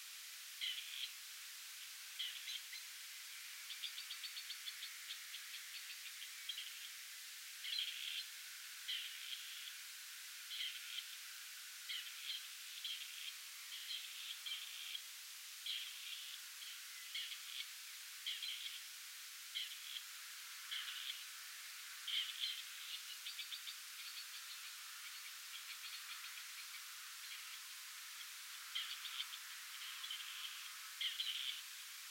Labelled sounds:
Grey Partridge (Perdix perdix)